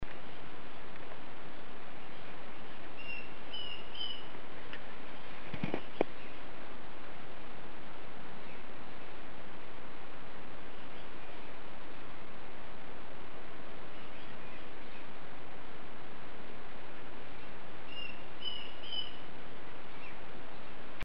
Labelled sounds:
Cundinamarca Antpitta (Grallaria kaestneri)
- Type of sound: song
- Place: Cundinamarca, Colombia
- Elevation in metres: 2100
- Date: 2008-04-10 08:00